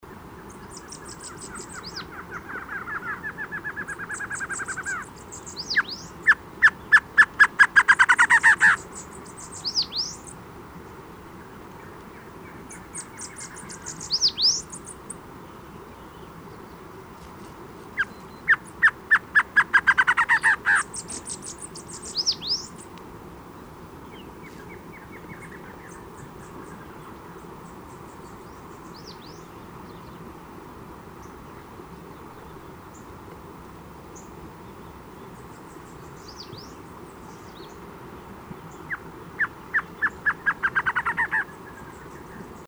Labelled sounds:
Silvery-cheeked Antshrike (Sakesphorus cristatus)
- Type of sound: song
- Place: Palmeiras, Chapada Diamantina, Bahia., Brazil
- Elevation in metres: 750
- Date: 1999-05-05 08:20
- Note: caatinga - pair present - only male sang